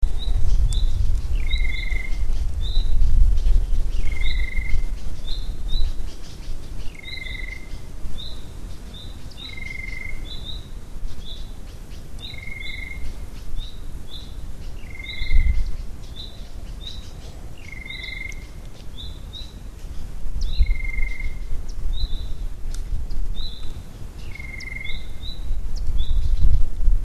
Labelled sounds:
Brubru (Nilaus afer)
- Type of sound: song
- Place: Lazy J Ranch, Lusaka, Zambia
- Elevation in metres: 1400
- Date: 2011-12-21